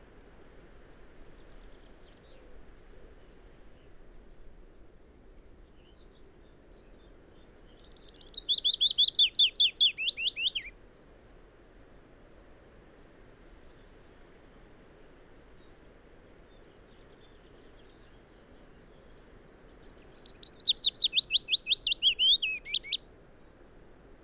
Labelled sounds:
Willow Warbler (Phylloscopus trochilus)
- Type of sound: song